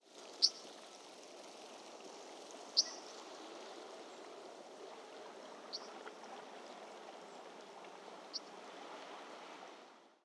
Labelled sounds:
White-throated Dipper (Cinclus cinclus)
- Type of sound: call, flight call
- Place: Norrmjöle fiskehamn, Sweden
- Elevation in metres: 0
- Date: 2019-01-15 11:00